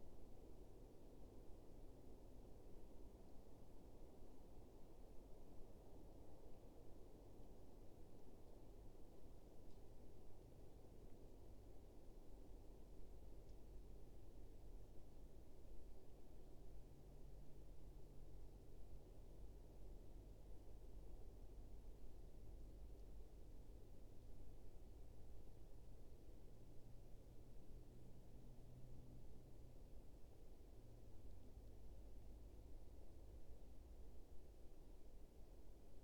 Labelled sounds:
Great Grey Owl (Strix nebulosa)
- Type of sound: song